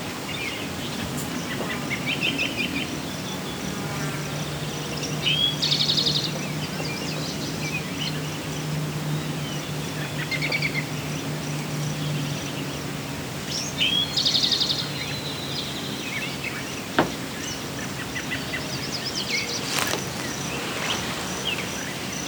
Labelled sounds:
Eastern Towhee (Pipilo erythrophthalmus)
- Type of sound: song